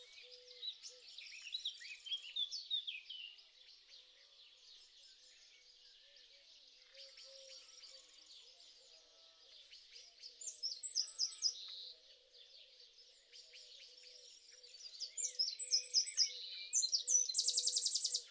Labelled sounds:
Common Blackbird (Turdus merula)